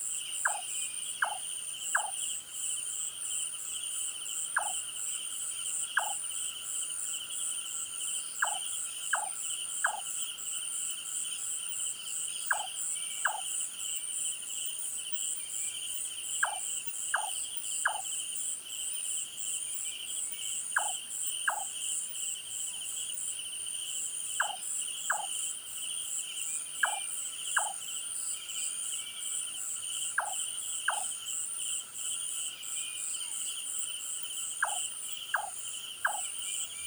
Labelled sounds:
Large-tailed Nightjar (Caprimulgus macrurus)
- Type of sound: song